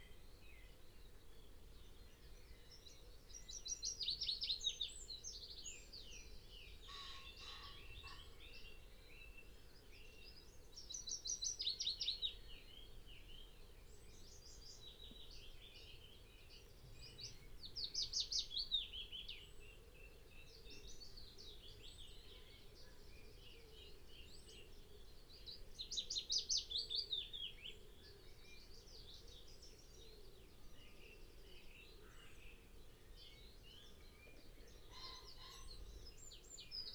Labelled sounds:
Willow Warbler (Phylloscopus trochilus)
- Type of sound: song